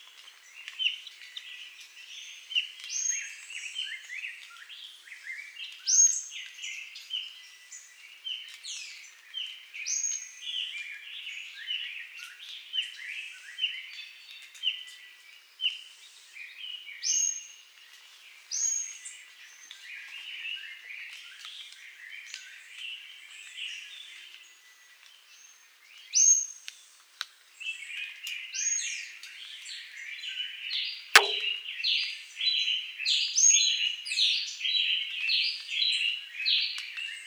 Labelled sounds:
Yellowish Flycatcher (Empidonax flavescens)
- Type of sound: call